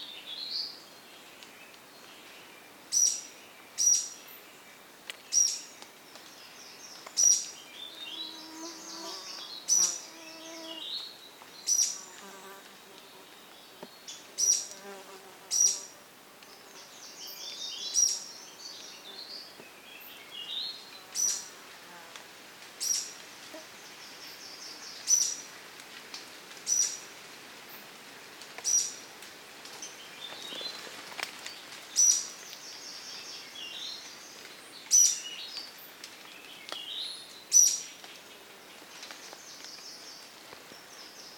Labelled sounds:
Rufous-breasted Flycatcher (Leptopogon rufipectus)
- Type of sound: call
- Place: Gambita, Santander, Colombia
- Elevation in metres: 2300
- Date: 2019-03-30 10:55